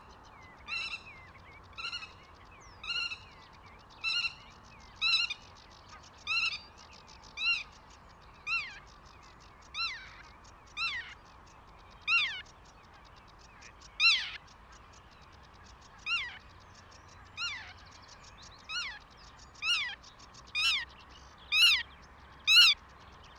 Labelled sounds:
Black-tailed Godwit (Limosa limosa)